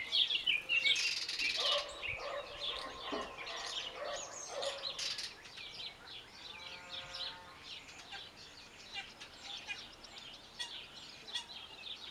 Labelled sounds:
Song Thrush (Turdus philomelos)
- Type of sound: song